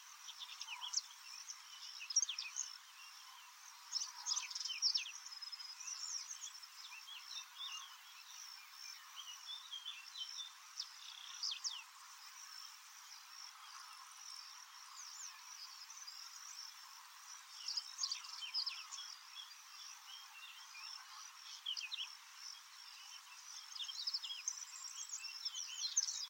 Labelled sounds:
Whinchat (Saxicola rubetra)
- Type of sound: song